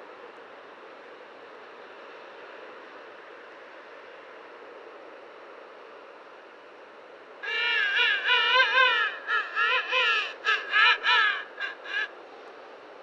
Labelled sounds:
King Penguin (Aptenodytes patagonicus)
- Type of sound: call